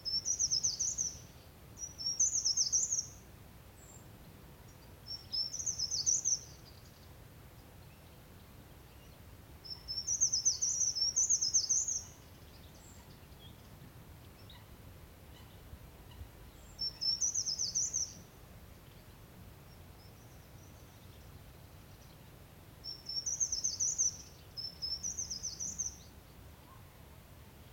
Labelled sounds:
Short-toed Treecreeper (Certhia brachydactyla)
- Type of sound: song